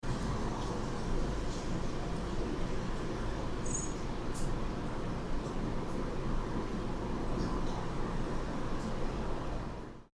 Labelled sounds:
Common Blackbird (Turdus merula)
- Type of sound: nocturnal flight call
- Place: Pihlajamäki, Helsinki, Uusimaa, Finland
- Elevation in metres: 40
- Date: 2021-10-03 04:10